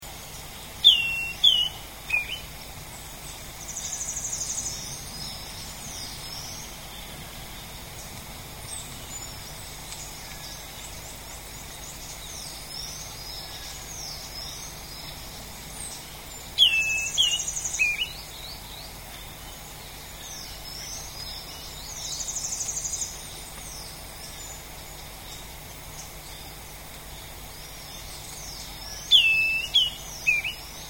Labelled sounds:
Greenish Schiffornis (Schiffornis virescens)
- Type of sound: song
- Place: Parque do Zizo, Sao Paulo State, Brazil
- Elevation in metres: 630
- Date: 2005-11-30 16:00
- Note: longer variant of song